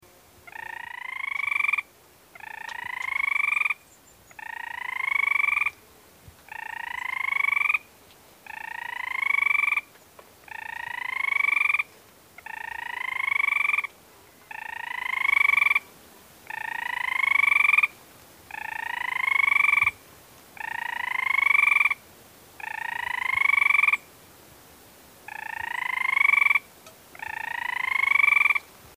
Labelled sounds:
Pale-bellied Tapaculo (Scytalopus griseicollis)
- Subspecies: griseicollis
- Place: Chingaza NP, Colombia
- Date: 2010-04-05